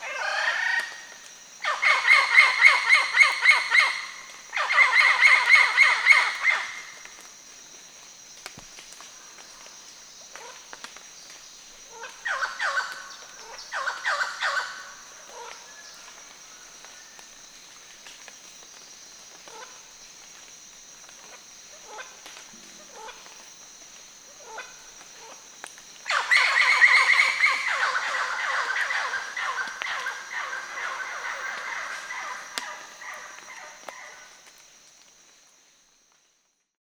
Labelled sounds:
Red-browed Amazon (Amazona rhodocorytha)
- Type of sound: canto